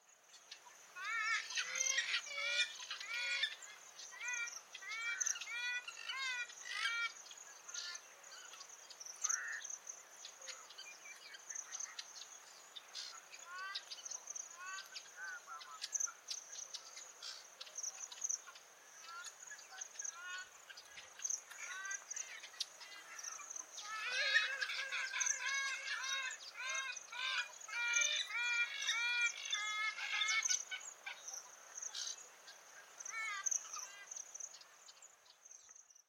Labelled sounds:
African Swamphen (Porphyrio madagascariensis)
- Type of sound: call
- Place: Technopôle, Dakar, Senegal
- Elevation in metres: 0
- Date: 2016-10-09 08:00
- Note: 3-4 adults calling from top of reeds/typha on edge of lake